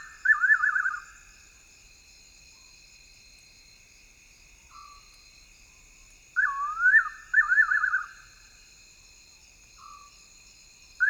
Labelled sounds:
Fiery-necked Nightjar (Caprimulgus pectoralis)
- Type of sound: song